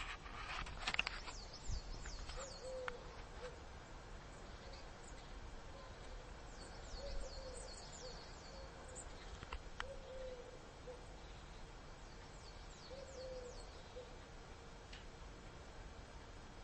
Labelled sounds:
Coal Tit (Periparus ater)
- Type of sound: song